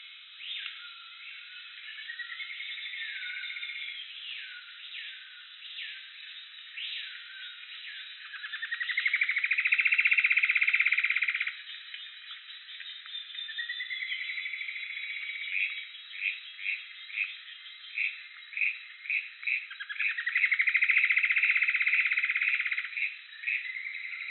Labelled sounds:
Plumbeous Antbird (Myrmelastes hyperythrus)
- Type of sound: song
- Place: Tambopata, Madre de Dios, Peru
- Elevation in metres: 190
- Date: 2017-11-03 09:00